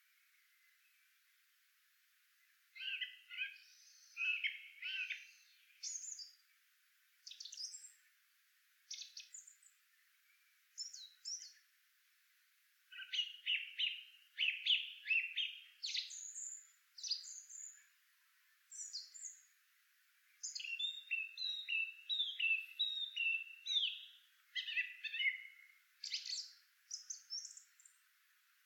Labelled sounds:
Song Thrush (Turdus philomelos)
- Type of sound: song